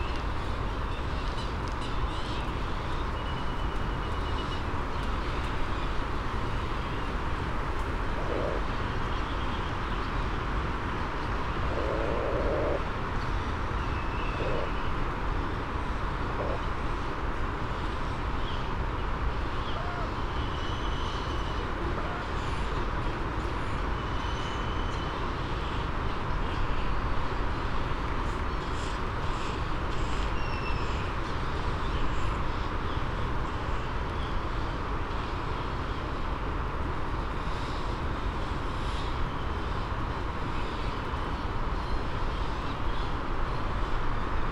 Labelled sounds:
Bonin Petrel (Pterodroma hypoleuca)